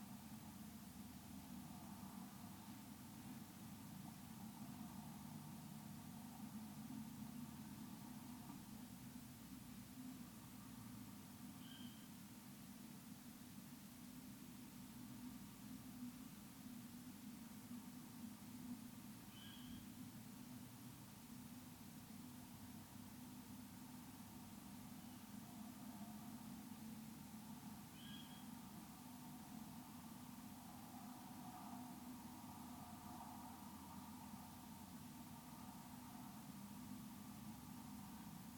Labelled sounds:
Tawny Owl (Strix aluco)
- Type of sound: call